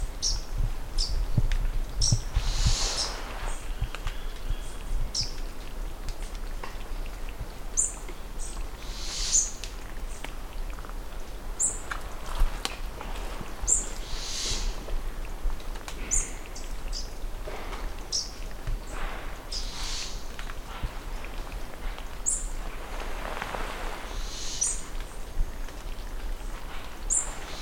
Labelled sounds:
Orange-crowned Fairywren (Clytomyias insignis)
- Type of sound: call
- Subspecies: insignis
- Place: near Lake Habbema, Snow Mountains, Papua, Indonesia
- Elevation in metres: 2800
- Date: 2017-10-14 09:00
- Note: on the ibele trail